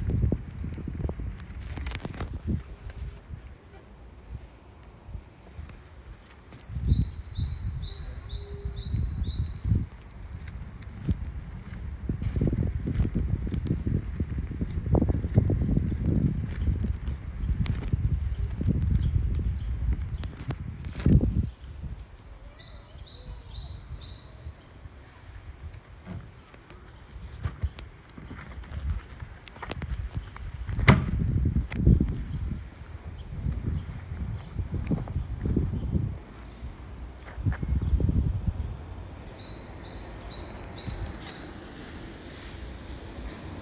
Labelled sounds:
Red-breasted Flycatcher (Ficedula parva)
- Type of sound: song